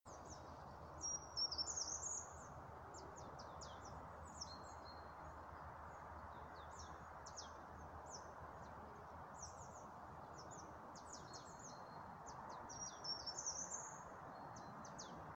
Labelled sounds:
Short-toed Treecreeper (Certhia brachydactyla)
- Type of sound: song
- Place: Kupina, Velika Kopanica, Općina Oprisavci, Brod-Posavina County, Croatia
- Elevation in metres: 90
- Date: 2022-01-03 10:30